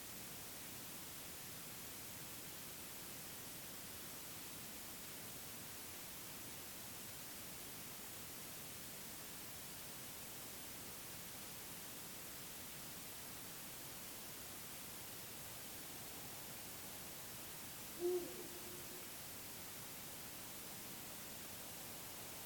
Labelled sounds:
Eurasian Eagle-Owl (Bubo bubo)
- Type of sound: song